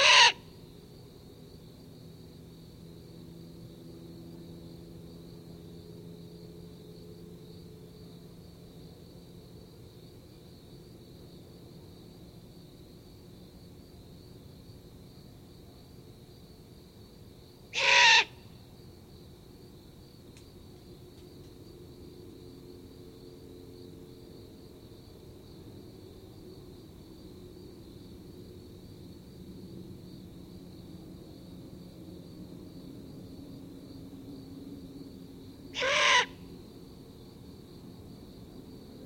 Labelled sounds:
Great Horned Owl (Bubo virginianus)
- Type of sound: begging call